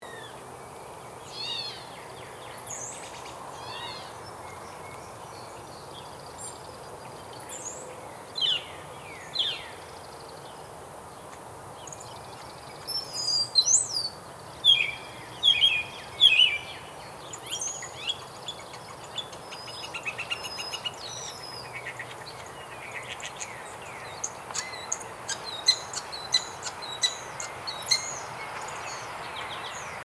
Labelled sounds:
Common Starling (Sturnus vulgaris)
- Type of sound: imitation, song
- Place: DeWitt (near East Syracuse), Onondaga County, New York, United States
- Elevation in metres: 130
- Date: 2024-03-29 12:00
- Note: About 10m away in suburban yard. Features imitations of Gray Catbird, Eastern Meadowlark, American Robin and Northern Flicker